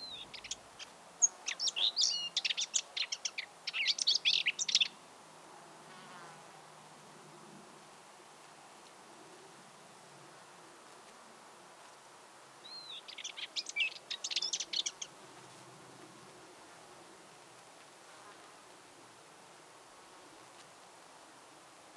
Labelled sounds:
Eastern Subalpine Warbler (Curruca cantillans)
- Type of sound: song